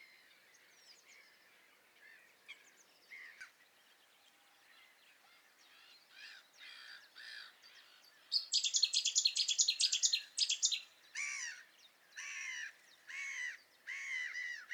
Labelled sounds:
Cetti's Warbler (Cettia cetti)
- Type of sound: song